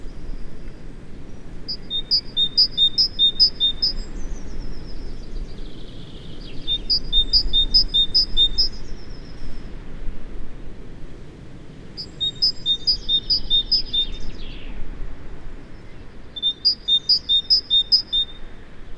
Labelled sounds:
Great Tit (Parus major)
- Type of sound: song
- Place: Ryedale District (near Helperthorpe), North Yorkshire, England, United Kingdom
- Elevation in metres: 80
- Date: 2015-04-28 05:18